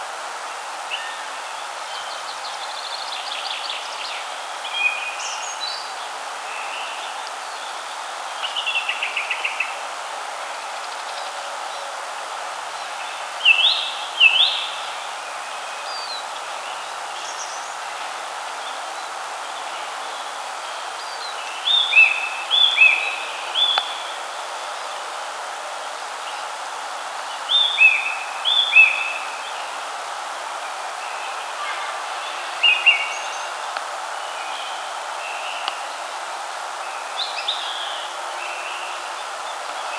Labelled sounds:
Song Thrush (Turdus philomelos)
- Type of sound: song